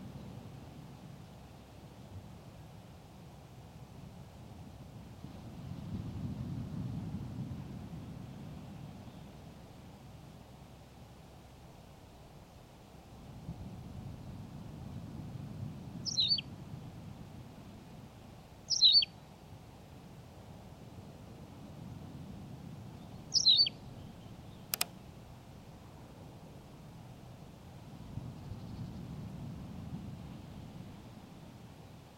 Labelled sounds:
Tawny Pipit (Anthus campestris)
- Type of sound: song